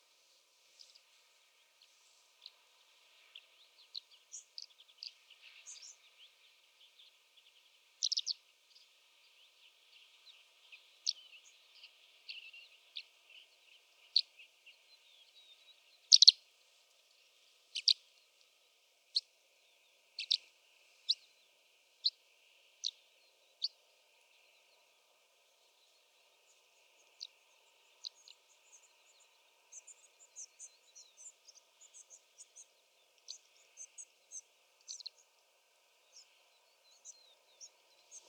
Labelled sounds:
Greater Short-toed Lark (Calandrella brachydactyla)
- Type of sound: flight call
- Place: Leucate, Aude, Languedoc-Roussillon, France
- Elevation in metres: 40
- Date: 2021-05-12 07:00